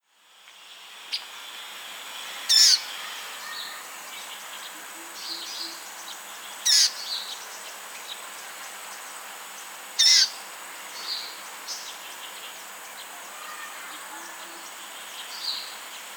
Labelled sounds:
Copper-throated Sunbird (Leptocoma calcostetha)
- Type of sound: call
- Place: Sabah; Sepilok, Rainforest Discovery Centre (within 1km), Malaysia
- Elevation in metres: 10
- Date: 2017-12-23 11:21